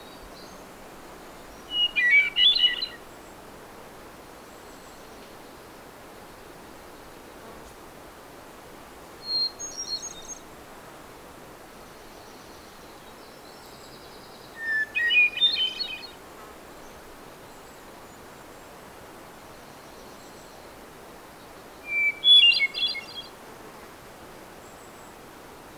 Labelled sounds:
Hermit Thrush (Catharus guttatus)
- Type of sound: song